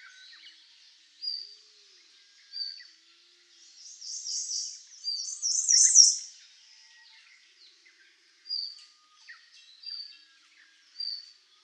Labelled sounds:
Ijima's Leaf Warbler (Phylloscopus ijimae)